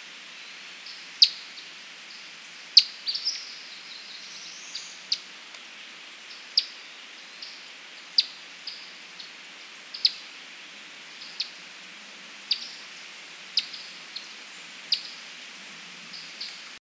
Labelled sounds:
Kentucky Warbler (Geothlypis formosa)
- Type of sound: call